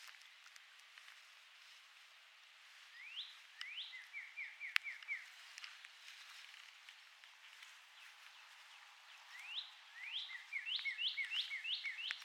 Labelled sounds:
Northern Cardinal (Cardinalis cardinalis)
- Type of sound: song
- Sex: male
- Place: Lamar Community College Woods, Prowers Co., Colorado, United States
- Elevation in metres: 1100
- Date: 2016-05-15 08:15
- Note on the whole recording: Song from a territorial male perched high in a cottonwood tree along Willow Creek in the Arkansas River valley. Original recording edited for clarity